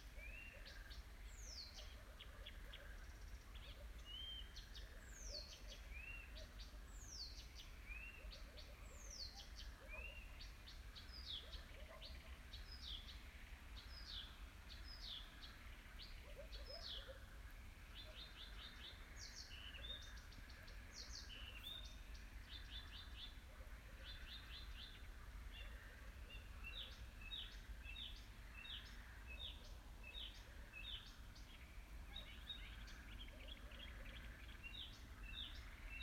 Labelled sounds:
Blyth's Reed Warbler (Acrocephalus dumetorum)
- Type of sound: song